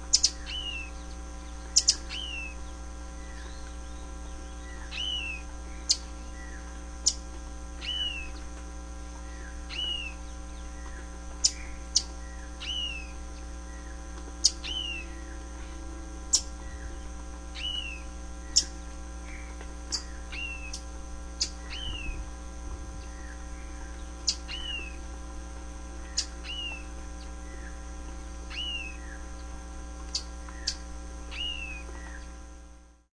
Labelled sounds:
Black-throated Antbird (Myrmophylax atrothorax)